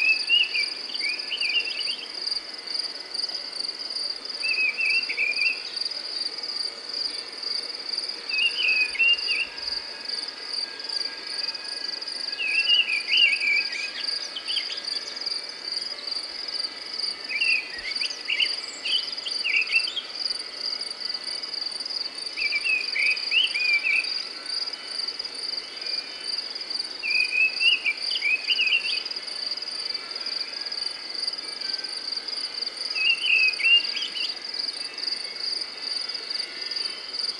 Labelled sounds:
Mistle Thrush (Turdus viscivorus)
- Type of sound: song